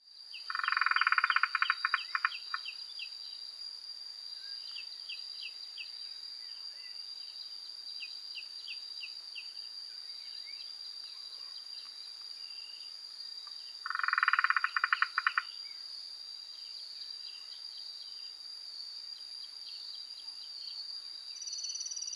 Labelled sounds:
White-browed Piculet (Sasia ochracea)
- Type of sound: call, drumming
- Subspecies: ochracea
- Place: Nong Pen (track north), Vientiane Prefecture, Laos
- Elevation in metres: 180
- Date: 2023-05-20 07:15
- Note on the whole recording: Presumed pair; one drumming on bamboo and another calling (several times, starting 0:21)